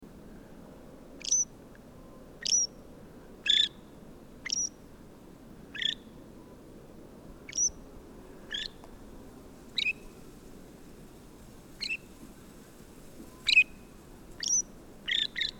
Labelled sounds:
Northern Shrike (Lanius borealis)
- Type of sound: song
- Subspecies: borealis
- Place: Vernon Marsh, Waukesha County, Wisconsin, United States
- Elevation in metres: 237
- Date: 2010-02-28 10:00